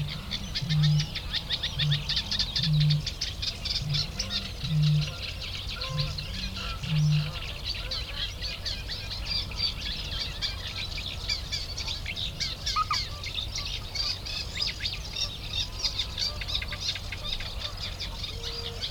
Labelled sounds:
Eurasian Reed Warbler (Acrocephalus scirpaceus)
- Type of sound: song